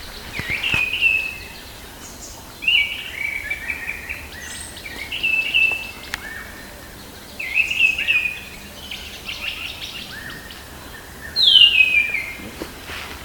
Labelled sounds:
Spotted Ground Thrush (Geokichla guttata)
- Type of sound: song
- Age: adult
- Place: Dlinza Forest, Eshowe, South Africa
- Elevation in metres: 500
- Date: 2019-11-12 10:30
- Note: A single bird calling in response to playback from a low perch